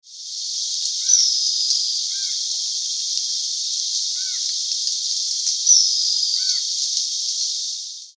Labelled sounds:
Plain Inezia (Inezia inornata)
- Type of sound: call
- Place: Acambuco, Tartagal, Salta, Argentina
- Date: 2005-07-10